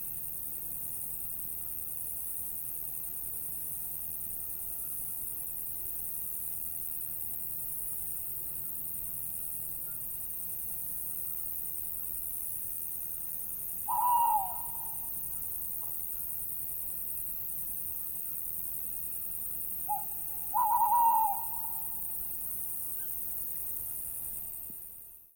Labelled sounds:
Tawny Owl (Strix aluco)
- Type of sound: song